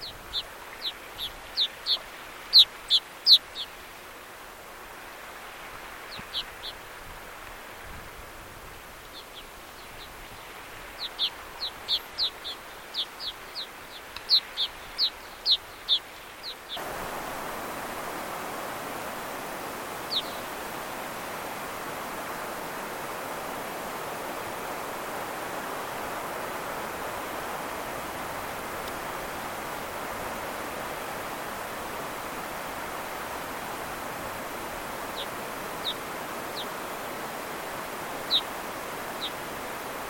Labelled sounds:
Brandt's Mountain Finch (Leucosticte brandti)
- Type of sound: call